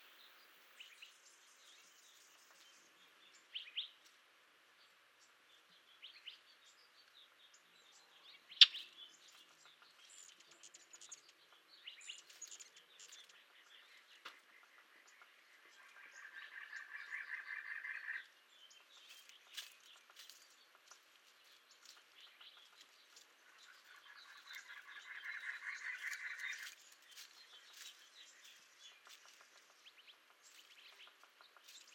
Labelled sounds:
Curve-billed Thrasher (Toxostoma curvirostre)